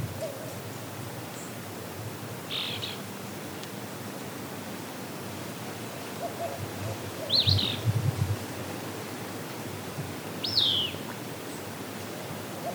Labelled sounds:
Caribbean Elaenia (Elaenia martinica)
- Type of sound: song